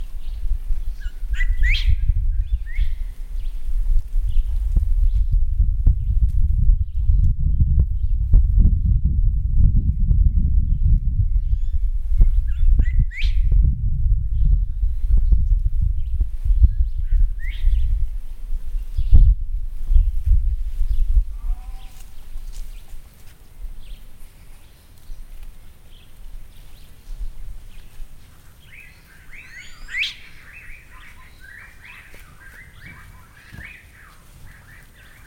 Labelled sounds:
Spot-bellied Bobwhite (Colinus leucopogon)
- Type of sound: song
- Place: Orotina area, Costa Rica
- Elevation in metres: 30
- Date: 2022-04-24 09:30